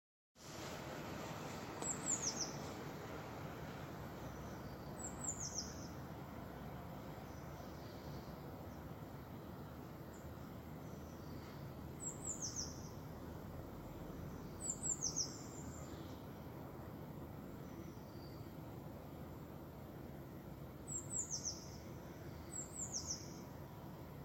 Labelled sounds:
Eurasian Blue Tit (Cyanistes caeruleus)
- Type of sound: song
- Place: Observatorielunden (near Stockholm), Stockholm Municipality, Stockholms län, Sweden
- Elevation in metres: 40
- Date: 2021-04-29 07:10